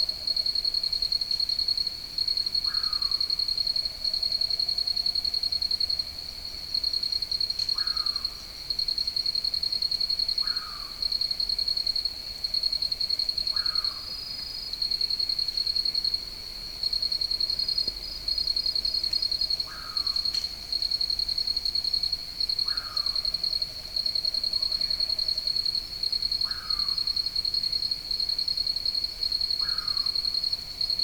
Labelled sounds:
Ocellated Poorwill (Nyctiphrynus ocellatus)
- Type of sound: song